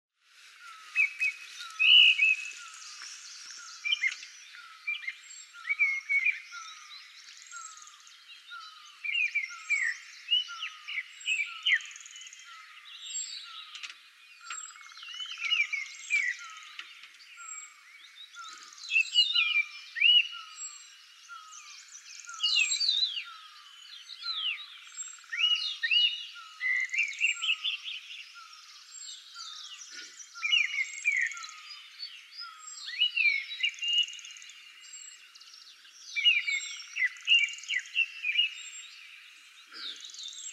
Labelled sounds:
Grey-winged Blackbird (Turdus boulboul)
- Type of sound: song
- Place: Lower Mandala road, Arrunachal Pradesh, India
- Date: 2018-04-05 06:00